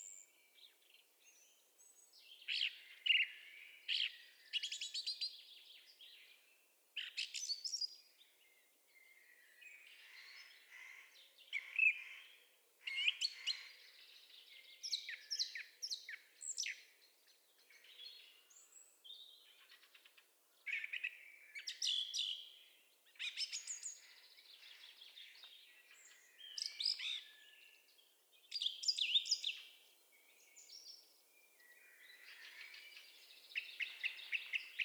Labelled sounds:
Song Thrush (Turdus philomelos)
- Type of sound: song